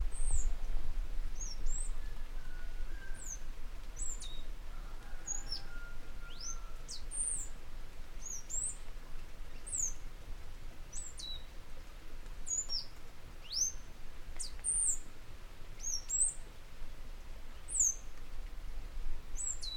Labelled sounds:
Grey-browed Brushfinch (Arremon assimilis)
- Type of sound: song
- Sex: male
- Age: adult
- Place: Floresta de la sabana, Cerros de Torca, La Calera, Cundinamarca, Colombia
- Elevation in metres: 3100
- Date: 2018-03-18 08:07